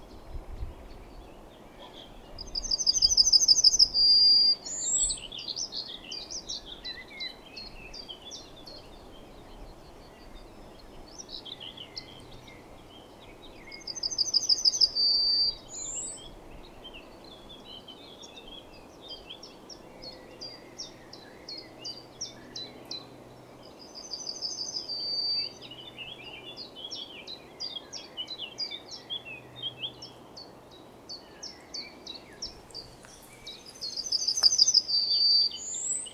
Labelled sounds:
Yellowhammer (Emberiza citrinella)
- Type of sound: song